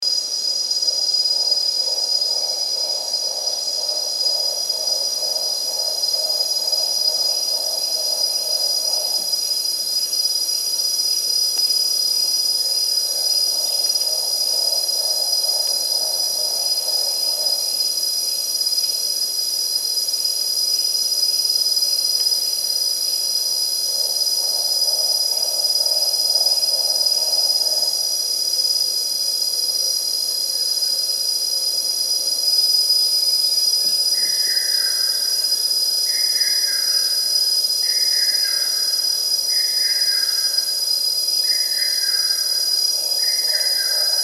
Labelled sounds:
Knysna Turaco (Tauraco corythaix)
- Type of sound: call
- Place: Kurisa Moya, Tzaneen, Limpopo, South Africa
- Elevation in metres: 1500
- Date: 2019-01-15 08:30
- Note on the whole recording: Cicadas calling loudly